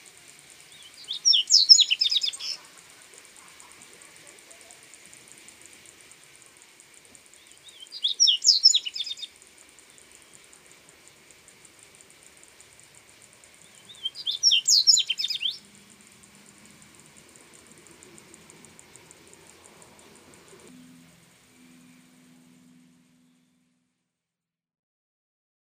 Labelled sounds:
Yellow-bellied Seedeater (Sporophila nigricollis)
- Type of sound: song